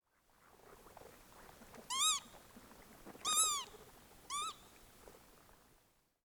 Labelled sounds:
Northern Lapwing (Vanellus vanellus)
- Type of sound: call
- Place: Gmina Krzywiń (near Krzywiń), Powiat kościański, Wielkopolskie, Poland
- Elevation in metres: 70
- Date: 2021-08-11 22:57